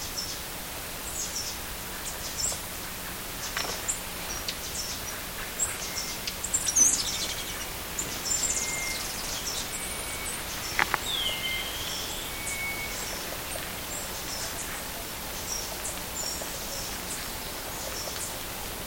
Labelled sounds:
Buff-tailed Coronet (Boissonneaua flavescens)